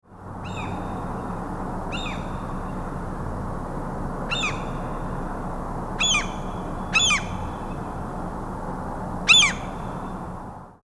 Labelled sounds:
Common Gull (Larus canus)
- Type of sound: call
- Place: Pihlajamäki, Helsinki, Uusimaa, Finland
- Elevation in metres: 40
- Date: 2020-07-02 00:00
- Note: Call on a summer night, but not the migration birds, only local nesting individuals